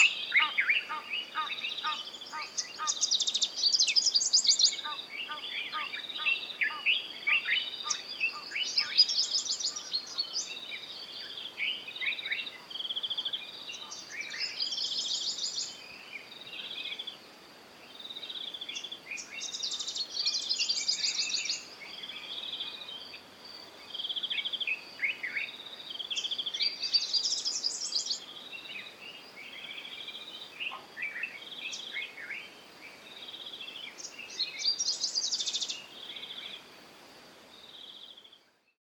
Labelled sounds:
White-bellied Sunbird (Cinnyris talatala)
- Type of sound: song